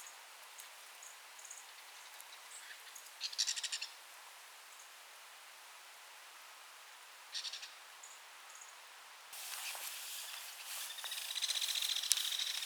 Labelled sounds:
Belted Kingfisher (Megaceryle alcyon)